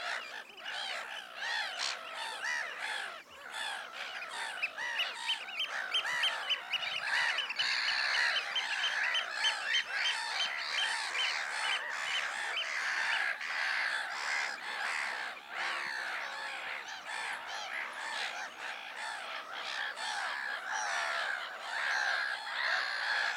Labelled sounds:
Black-headed Gull (Chroicocephalus ridibundus)
- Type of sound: call